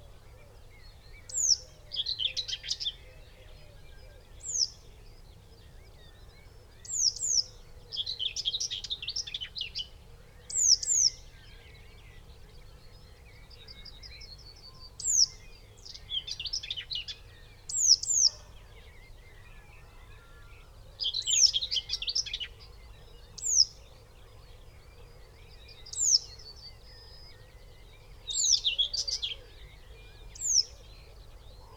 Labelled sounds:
Western Yellow Wagtail (Motacilla flava)